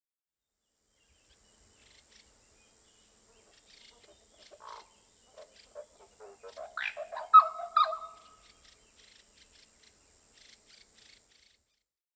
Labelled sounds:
Black Butcherbird (Melloria quoyi)
- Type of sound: song
- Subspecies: rufescens
- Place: Russell River NP, Queensland, Australia
- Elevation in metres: 10
- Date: 2020-01-21 08:00